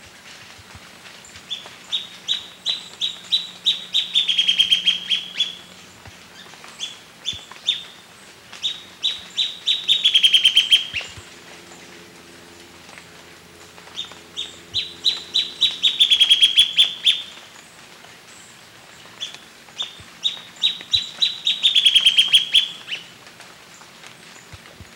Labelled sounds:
Lesser Woodcreeper (Xiphorhynchus fuscus)
- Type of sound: song